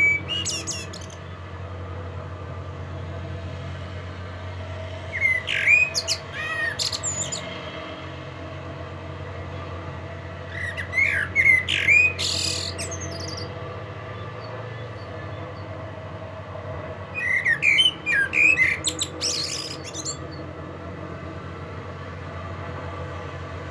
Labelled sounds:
Common Blackbird (Turdus merula)
- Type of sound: song